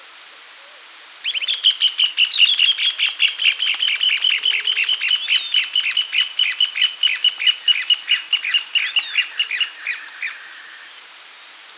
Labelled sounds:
Pale-legged Hornero (Furnarius leucopus)
- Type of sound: duet
- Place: Rio Araguaia, Parque Estadual do Cantão, Pium, Tocantins, Brazil
- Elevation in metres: 170
- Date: 1999-09-25 6:30
- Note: DCB 285-5